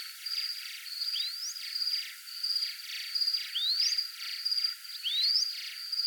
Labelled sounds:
White-throated Swallow (Hirundo albigularis)
- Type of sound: song
- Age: adult
- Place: Emthanjeni Local Municipality, Bo-Karoo, Northern Cape, South Africa
- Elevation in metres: 1300
- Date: 2020-10-18 04:00
- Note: Bird calling at night